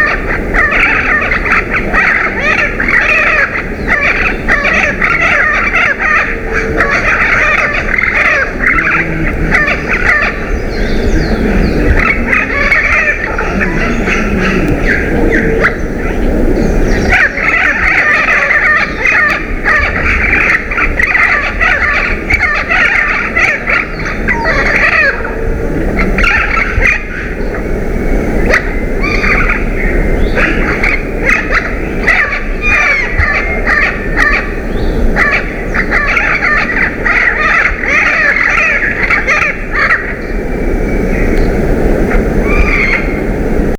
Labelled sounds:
Vinaceous-breasted Amazon (Amazona vinacea)